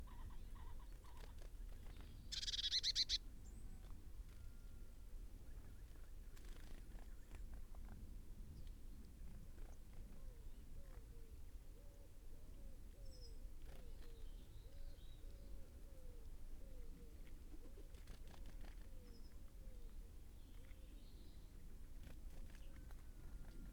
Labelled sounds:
Eurasian Blue Tit (Cyanistes caeruleus)
- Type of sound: call
- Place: Ryedale District (near Helperthorpe), North Yorkshire, England, United Kingdom
- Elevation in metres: 80
- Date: 2017-02-05 07:55
- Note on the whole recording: Blue tit calls ... not filtered ... parabolic ... background noise ... three birds foraging